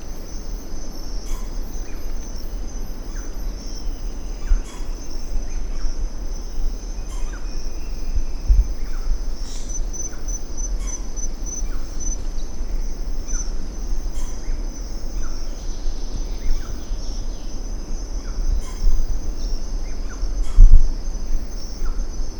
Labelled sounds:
Stresemann's Bristlefront (Merulaxis stresemanni)
- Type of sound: call